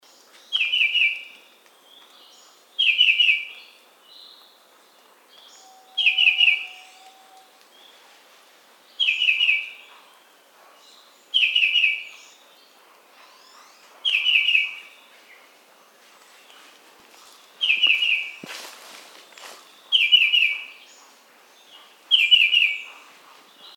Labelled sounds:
Green Shrike-Vireo (Vireolanius pulchellus)
- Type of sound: song
- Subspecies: pulchellus
- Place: Reserva de la Biosfera de Los Tuxtlas, Veracruz, Mexico
- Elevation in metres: 1170
- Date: 2009-03-19 07:56